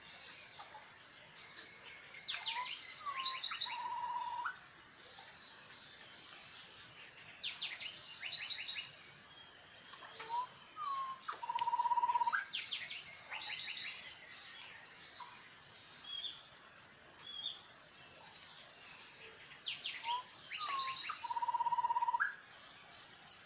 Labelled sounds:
Rufous-and-white Wren (Thryophilus rufalbus)
- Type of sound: song
- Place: El Valle de Antón, Coclé Province, Panama
- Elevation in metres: 600
- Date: 2021-04-20 06:28